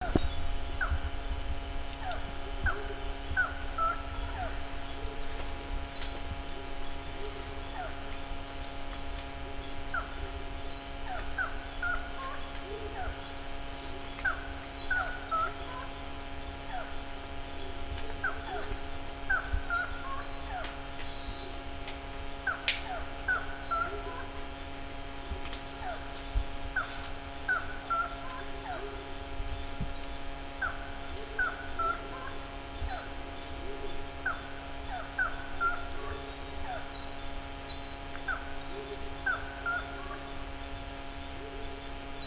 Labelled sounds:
Cryptic Forest Falcon (Micrastur mintoni)
- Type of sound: call
- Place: Reserva Biologica do Gurupi, Brazil
- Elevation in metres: 190
- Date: 2017-12-08 06:00